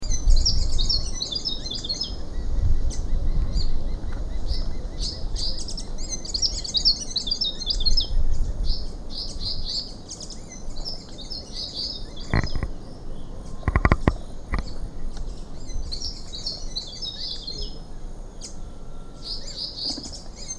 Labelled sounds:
Palau Fantail (Rhipidura lepida)
- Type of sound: song
- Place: Ngarmeduu Bay Conservation Area, Koror, Palau
- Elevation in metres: 10
- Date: 1993-07-14 08:00